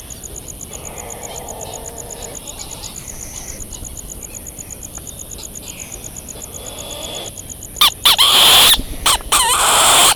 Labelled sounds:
Bonin Petrel (Pterodroma hypoleuca)